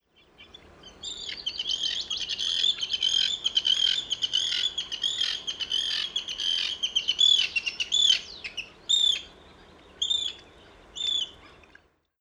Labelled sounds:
Arctic Tern (Sterna paradisaea)
- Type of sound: call
- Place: Fårskäret, Nordmaling Municipality, Västerbottens län, Sweden
- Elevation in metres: 0
- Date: 2021-05-13 09:00